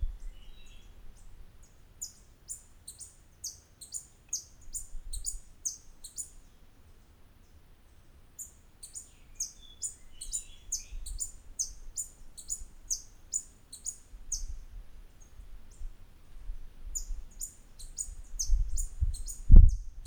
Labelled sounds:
Lesser Violetear (Colibri cyanotus)
- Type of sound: song